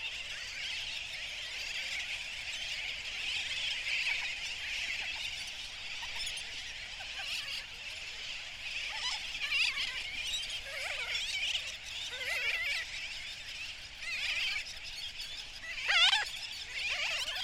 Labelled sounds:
Sooty Tern (Onychoprion fuscatus)
- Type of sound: call